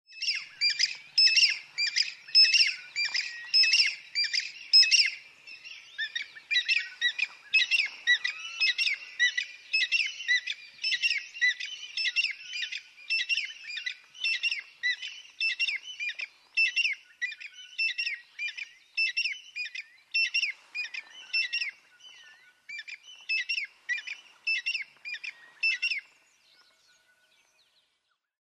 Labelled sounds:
Shelley's Francolin (Scleroptila shelleyi)
- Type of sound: song
- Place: Ladysmith area, Kwazulu-Natal, South Africa
- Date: 2014-10-27 07:00